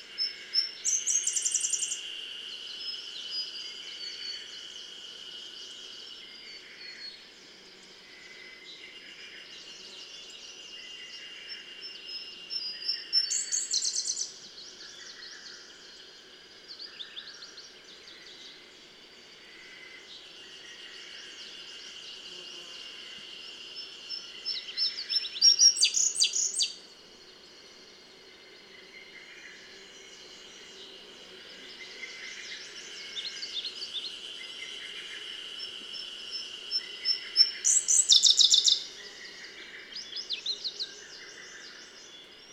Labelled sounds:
Indian Blue Robin (Larvivora brunnea)
- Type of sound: song